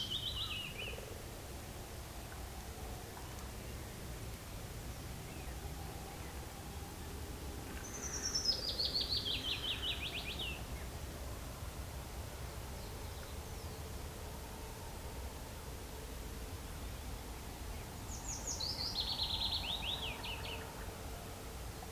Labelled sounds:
Willow Warbler (Phylloscopus trochilus)
- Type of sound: song